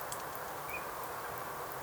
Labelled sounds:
Eurasian Teal (Anas crecca)
- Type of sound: call
- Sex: male
- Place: Le Mesnil-Saint-Denis, Yvelines, Île-de-France, France
- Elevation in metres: 170
- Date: 2020-12-07 22:00